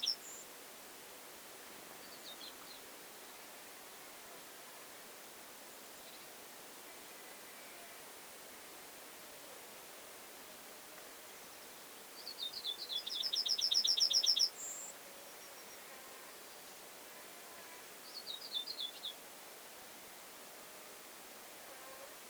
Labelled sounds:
Common Whitethroat (Curruca communis)
- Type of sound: song